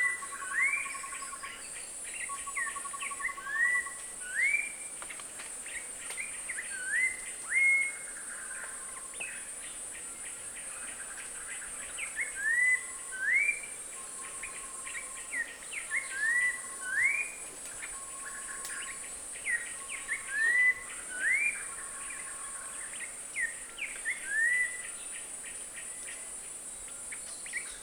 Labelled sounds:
Tanzanian Illadopsis (Illadopsis distans)
- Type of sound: song